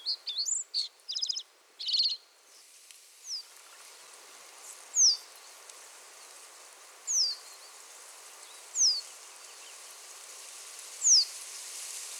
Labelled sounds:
Common Reed Bunting (Emberiza schoeniclus)
- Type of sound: song